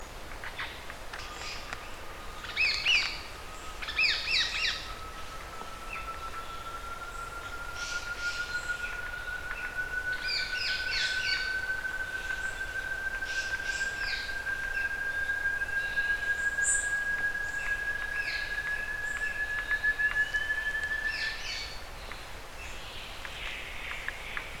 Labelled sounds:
Cryptic Antthrush (Chamaeza meruloides)